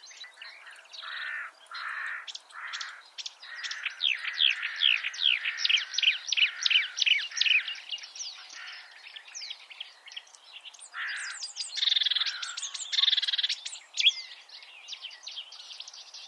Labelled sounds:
Marsh Warbler (Acrocephalus palustris)
- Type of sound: song